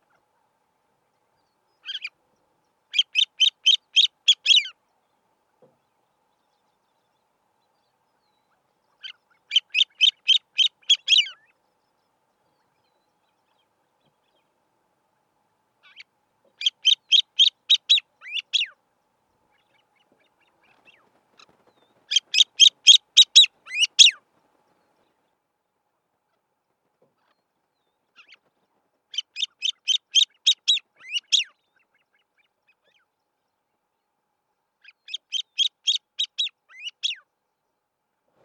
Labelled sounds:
Grey-winged Francolin (Scleroptila afra)
- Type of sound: call